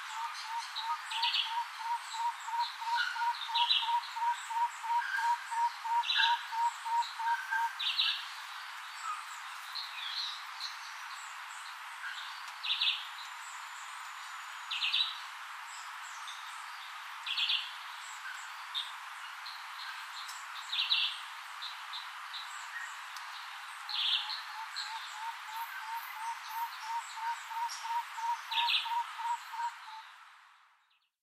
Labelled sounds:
Spotted Bamboowren (Psilorhamphus guttatus)
- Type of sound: song